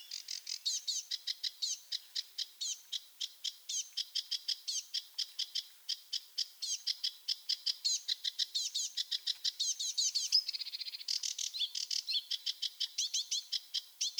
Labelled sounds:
Sedge Warbler (Acrocephalus schoenobaenus)
- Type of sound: song